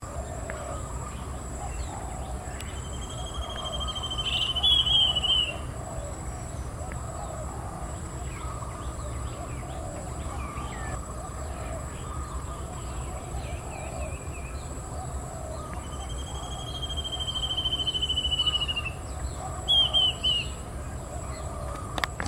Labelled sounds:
Little Bronze Cuckoo (Chrysococcyx minutillus)
- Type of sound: call
- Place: Sekinchan, Selangor, Malaysia
- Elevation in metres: 10
- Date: 2022-05-28 09:00